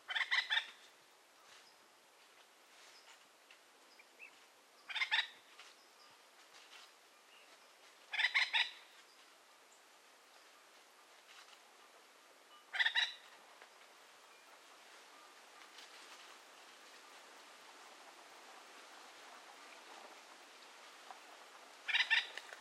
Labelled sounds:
Acorn Woodpecker (Melanerpes formicivorus)
- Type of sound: call